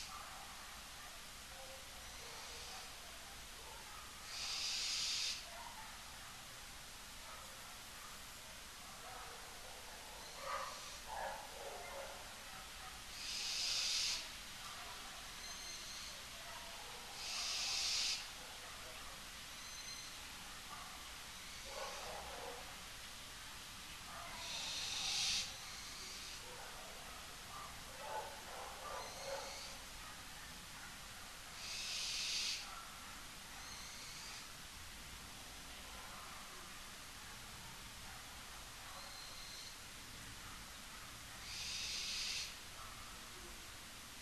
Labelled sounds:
Western Barn Owl (Tyto alba)
- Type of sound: begging call